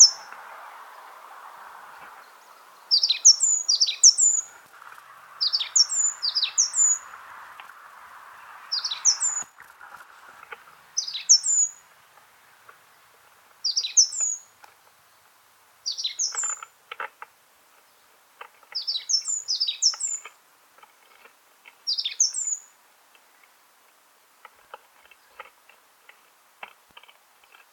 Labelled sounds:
African Blue Tit (Cyanistes teneriffae)
- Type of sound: call